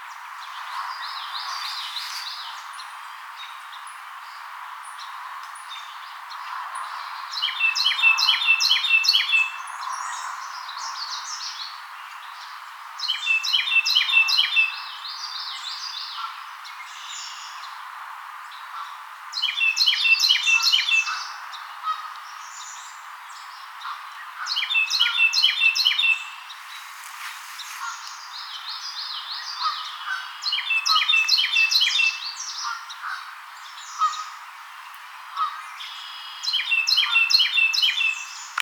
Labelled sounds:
Carolina Wren (Thryothorus ludovicianus)
- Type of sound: song